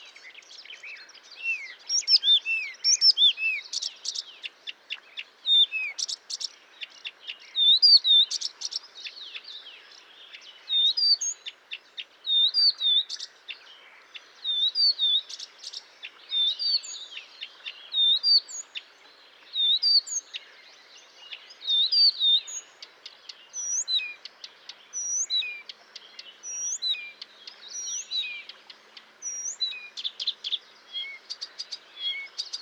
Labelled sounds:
Blyth's Reed Warbler (Acrocephalus dumetorum)
- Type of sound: song